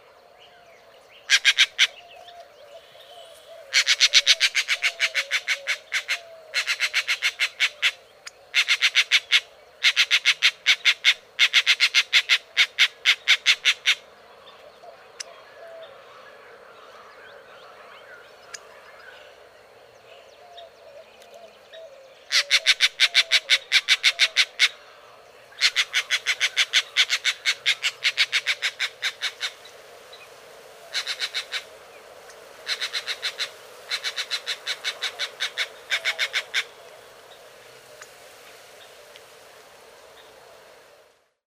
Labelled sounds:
Green Jay (Cyanocorax luxuosus)
- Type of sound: call